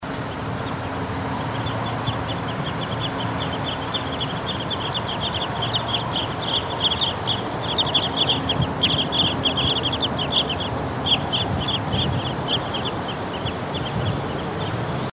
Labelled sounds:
Parrot Crossbill (Loxia pytyopsittacus)
- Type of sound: flight call
- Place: Lohals, Denmark
- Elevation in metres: 5
- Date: 1983-01-03
- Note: Tape ref. 1A 572-578